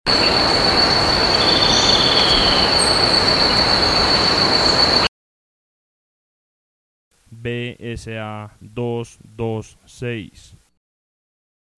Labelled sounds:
Yellow-breasted Antwren (Herpsilochmus axillaris)
- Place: PNN Picachos, río Pato cuenca alta, Colombia
- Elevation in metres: 1300
- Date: 1997-11-01